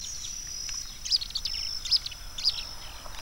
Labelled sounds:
Short-tailed Swift (Chaetura brachyura)